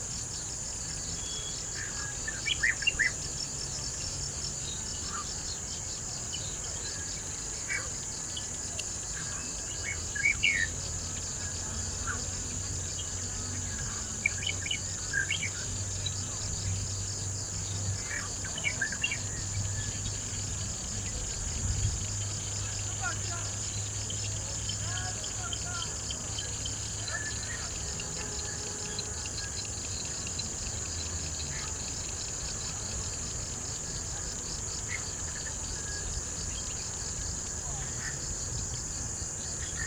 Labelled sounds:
Greater Swamp Warbler (Acrocephalus rufescens)